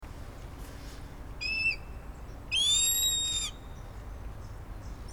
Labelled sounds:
Harris's Hawk (Parabuteo unicinctus)
- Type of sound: call, song
- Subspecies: harrisi
- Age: adult, juvenile
- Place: Imbabura: Lago San Pablo, Ecuador
- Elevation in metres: 2835
- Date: 2022-09-06 10:58
- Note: All recordings this day the same adult and juvenile